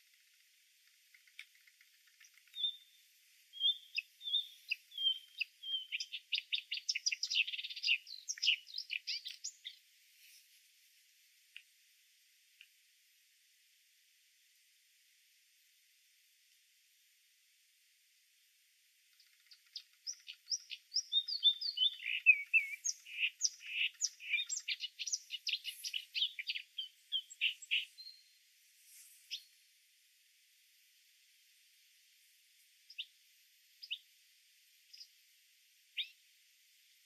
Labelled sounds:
Marsh Warbler (Acrocephalus palustris)
- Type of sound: song